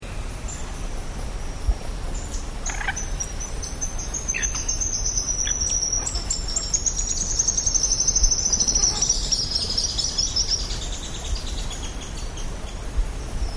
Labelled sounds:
Stripe-crowned Spinetail (Cranioleuca pyrrhophia)
- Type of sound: duet, song, long duet song
- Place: Chillaguatas, Tariquia, Tarija, Bolivia
- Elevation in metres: 1200
- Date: 1992-10-07 16:30